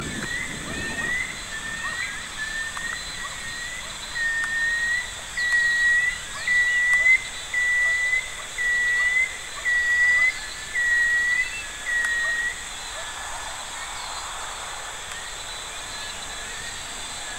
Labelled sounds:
Uniform Crake (Amaurolimnas concolor)
- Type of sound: song
- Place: Las Choapas, Vera Cruz, Mexico
- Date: 2003-04-06 18:30
- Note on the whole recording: ID certainty 100%. (Archiv. tape 161 side B track 33 seq. B)